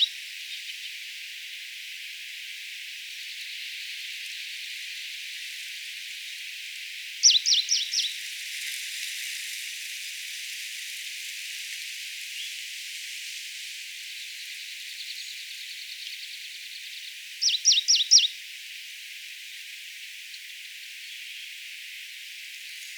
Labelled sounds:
Dusky Warbler (Phylloscopus fuscatus)
- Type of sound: song